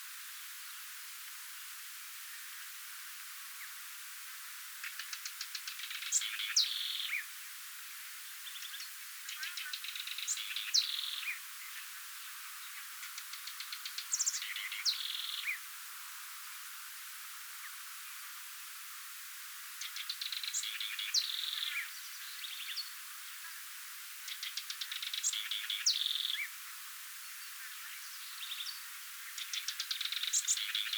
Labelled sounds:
House Wren (Troglodytes aedon)
- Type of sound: song
- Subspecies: chilensis
- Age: adult
- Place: Cerro Manquehue, Chile
- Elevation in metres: 1500
- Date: 2020-09-15 11:30